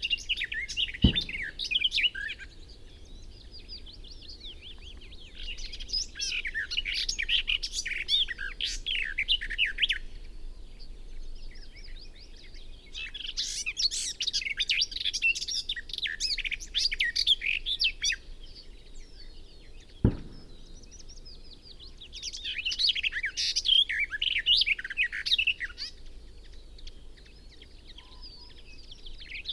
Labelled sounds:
Garden Warbler (Sylvia borin)
- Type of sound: song